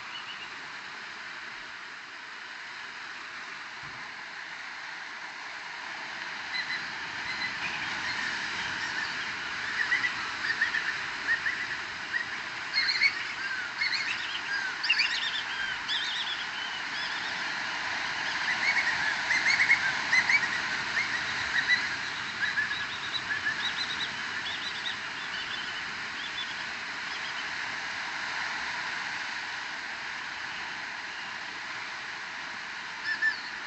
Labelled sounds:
Barolo Shearwater (Puffinus baroli)